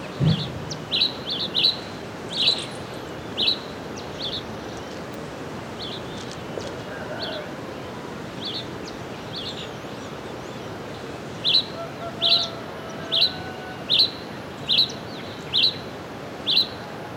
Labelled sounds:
Sierran Elaenia (Elaenia pallatangae)
- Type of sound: dawn song